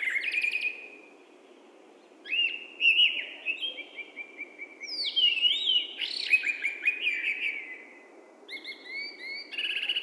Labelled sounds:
Chinese Blackbird (Turdus mandarinus)
- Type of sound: dawn song